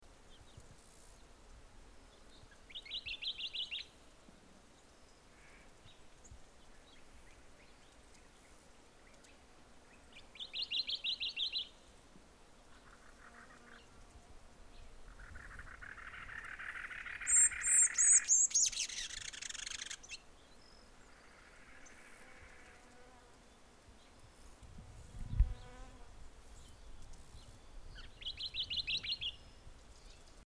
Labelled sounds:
Canyon Towhee (Melozone fusca)
- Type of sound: song, fuss interaction
- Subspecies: mesoleuca
- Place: Alamo Canyon, Organ Pipe Cactus N.M., Arizona, United States
- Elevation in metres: 700
- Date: 2008-09-12 07:57